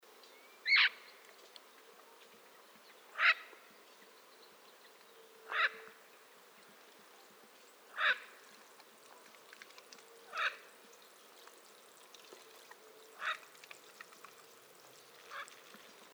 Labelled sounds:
Lilac-crowned Amazon (Amazona finschi)
- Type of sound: call
- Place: Arroyo La Aduana, Álamos, Sonora, Mexico
- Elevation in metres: 600
- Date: 2016-03-25 08:14